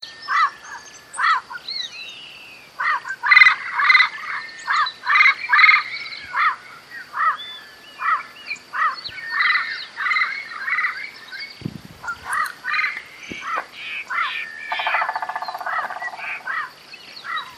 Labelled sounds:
Yellow-crowned Amazon (Amazona ochrocephala)
- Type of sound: song
- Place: Araguaína, State of Tocantins Campus UFT, Brazil
- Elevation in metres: 260
- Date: 2019-07-19 7:24